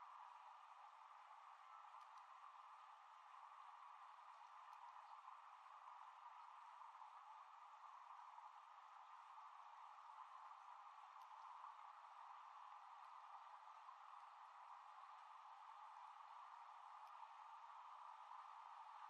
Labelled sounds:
Mountain Pygmy Owl (Glaucidium gnoma)
- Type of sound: song